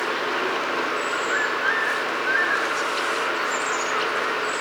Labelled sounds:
Crested Serpent Eagle (Spilornis cheela)
- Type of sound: call
- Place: Wuling, Taiwan
- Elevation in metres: 1700
- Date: 2020-01-21 10:00